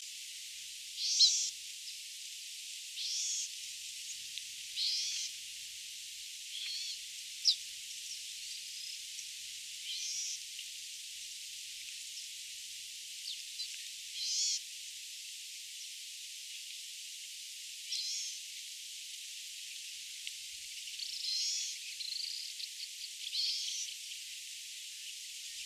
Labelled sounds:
House Wren (Troglodytes aedon)
- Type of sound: call
- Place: Huaylas, Ancash, Peru
- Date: 2008-07-26 09:30
- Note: ID certainty 90%. Other possibility would be Polioptila plumbea, see forum. (Archiv. tape 532 side A track 136 seq. A)